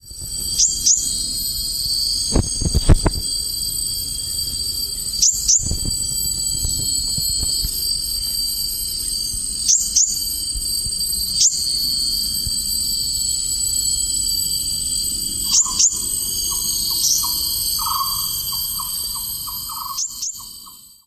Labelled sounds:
Plain Sunbird (Anthreptes simplex)
- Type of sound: call
- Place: Johor, Panti Forest Reserve, Ridge Trail, Malaysia
- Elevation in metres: 60
- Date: 2013-07-17 10:30